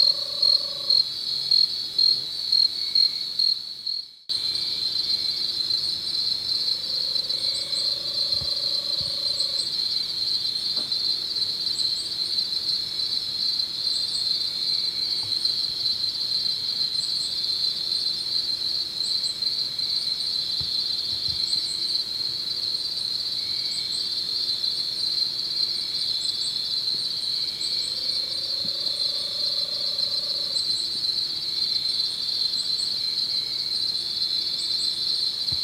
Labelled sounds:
West Peruvian Screech Owl (Megascops roboratus)
- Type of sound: song